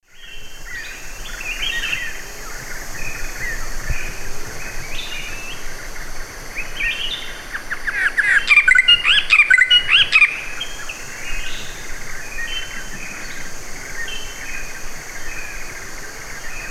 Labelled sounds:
Greater Racket-tailed Drongo (Dicrurus paradiseus)
- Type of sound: song
- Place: Education Centre, Khao Soi Dao Wildlife Sanctuary, Thailand
- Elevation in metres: 300
- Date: 2014-06-26 06:00